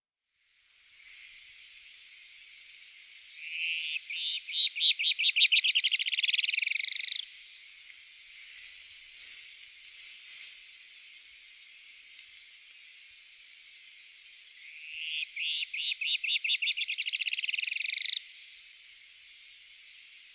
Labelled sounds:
Junin Canastero (Asthenes virgata)
- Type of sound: song
- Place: Marcapomacocha, Lima, Peru
- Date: 2008-08-09 11:00
- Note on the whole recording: ID certainty 100%. (Archiv. tape 539 side A track 107 seq. A)